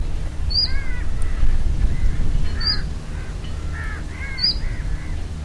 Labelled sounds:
Common Chiffchaff (Phylloscopus collybita)
- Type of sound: call
- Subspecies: tristis
- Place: Dibba Al Fujairah, Fujairah, United Arab Emirates
- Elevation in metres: 20
- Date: 2017-02-01 15:00